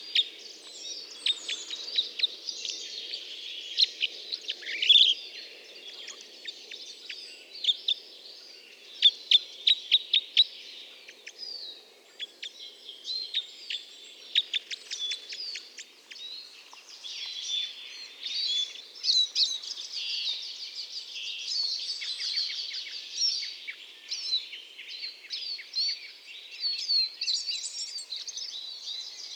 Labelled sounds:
Red Crossbill (Loxia curvirostra)
- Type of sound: alarm call, call, flight call
- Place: Bellefontaine, Jura, Bourgogne-Franche-Comté, France
- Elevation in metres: 1300
- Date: 2021-04-19 06:30